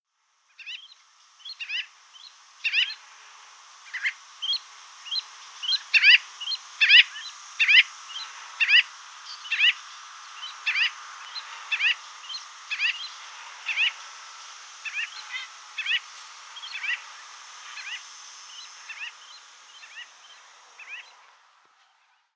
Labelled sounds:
Gull-billed Tern (Gelochelidon nilotica)
- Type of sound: flight call
- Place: Área Metropolitana de Sevilla (near Isla Mayor), Sevilla, Andalucía, Spain
- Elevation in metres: 0
- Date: 2018-08-18 14:35